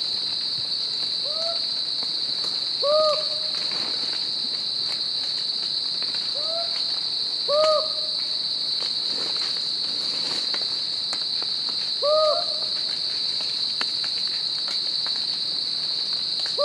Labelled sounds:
Little Sumba Hawk-Owl (Ninox sumbaensis)